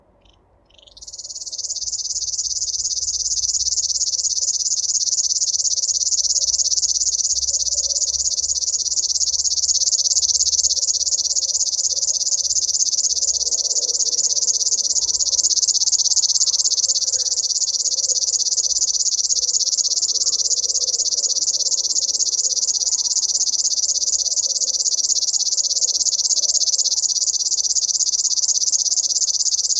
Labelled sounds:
River Warbler (Locustella fluviatilis)
- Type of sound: song
- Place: Ekmans, Umeå, Västerbottens län, Sweden
- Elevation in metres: 10
- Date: 2016-06-05 21:00